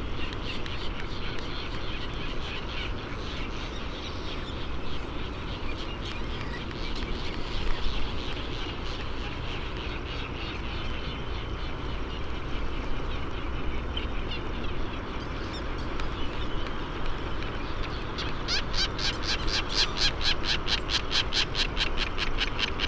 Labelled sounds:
White Tern (Gygis alba)
- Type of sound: call